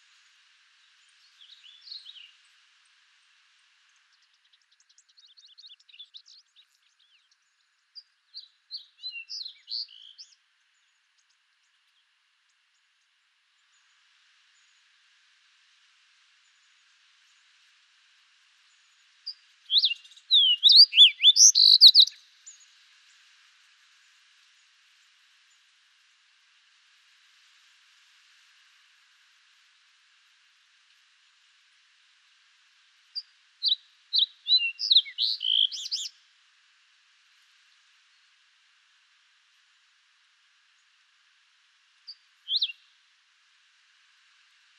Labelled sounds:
Slate-colored Fox Sparrow (Passerella schistacea)